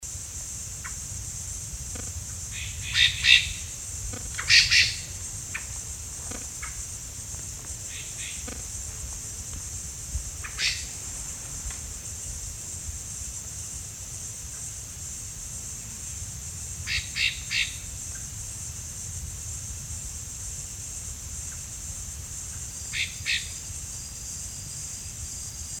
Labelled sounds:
Pale-breasted Thrush (Turdus leucomelas)
- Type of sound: call
- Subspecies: leucomelas
- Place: Misiones: Parque Provincial Puerto Peninsula (2), Argentina
- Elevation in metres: 153
- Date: 2019-01-18 18:34